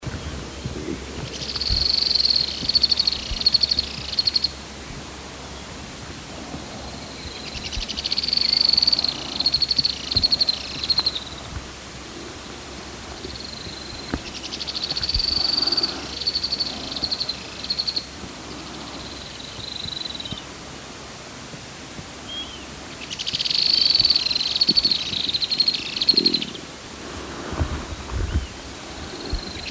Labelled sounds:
Rusty-vented Canastero (Asthenes dorbignyi)
- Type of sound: dawnsong
- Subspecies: dorbignyi
- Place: Salta: El Churcal, Tin Tin, PN Cardones, Argentina
- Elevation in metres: 2855
- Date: 2019-11-18 06:08